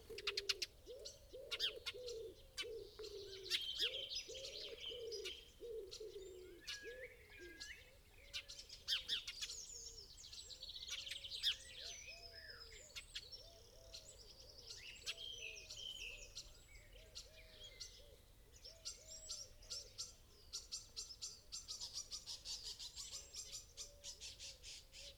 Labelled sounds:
House Sparrow (Passer domesticus)
- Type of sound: call